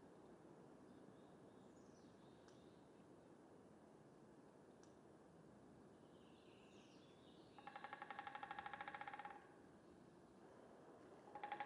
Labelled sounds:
American Three-toed Woodpecker (Picoides dorsalis)
- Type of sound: drumming